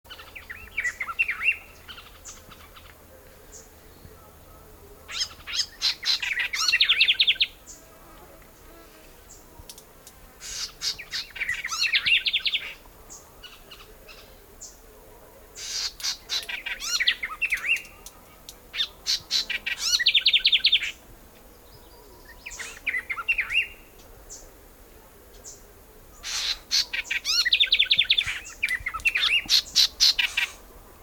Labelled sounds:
House Wren (Troglodytes aedon)
- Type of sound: song
- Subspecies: beani
- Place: Cozumel Island, Mexico
- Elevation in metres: 5
- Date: 2009-11-21 08:00